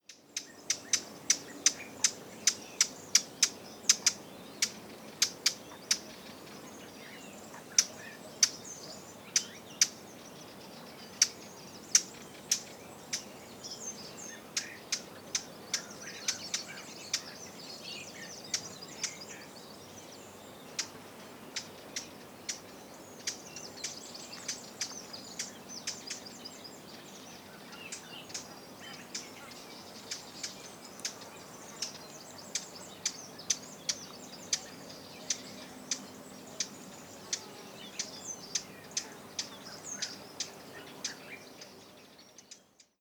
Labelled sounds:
Eurasian Blackcap (Sylvia atricapilla)
- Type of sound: call
- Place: Tinja, Gouvernorat de Bizerte, Tunisia
- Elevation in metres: 50
- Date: 2016-02-03 11:30